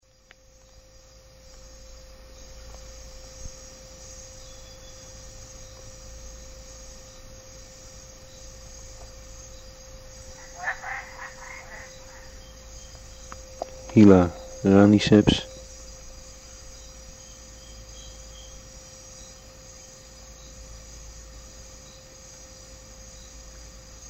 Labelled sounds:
Boana raniceps
- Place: Amazonas, 15 kilometer east of Manacapuru, Brazil
- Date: 1985-11-27 22:50
- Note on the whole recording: ID by Hoogmoed: Hyla raniceps